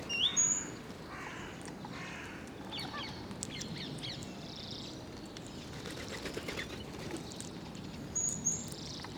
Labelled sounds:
Great Tit (Parus major)
- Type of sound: call
- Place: Marly-le-Roi, Yvelines, Île-de-France, France
- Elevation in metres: 130
- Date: 2018-03-17 09:00